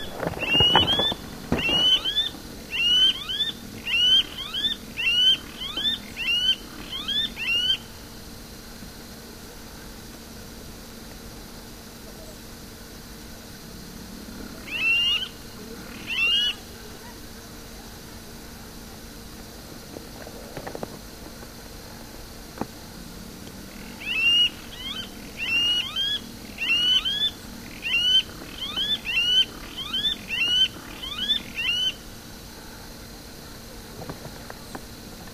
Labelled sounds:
Blackish Rail (Pardirallus nigricans)
- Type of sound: song